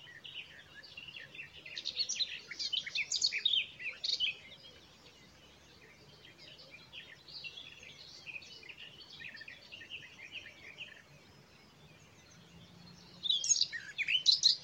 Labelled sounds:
Garden Warbler (Sylvia borin)
- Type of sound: song